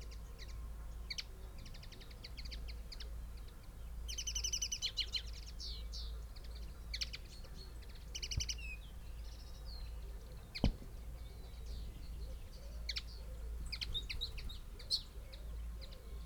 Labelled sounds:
Common Linnet (Linaria cannabina)
- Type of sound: song